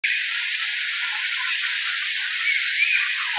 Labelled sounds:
Plain Flowerpecker (Dicaeum minullum)
- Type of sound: call
- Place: Tai Po Kau, China
- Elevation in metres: 240
- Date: 2016-04-21 16:00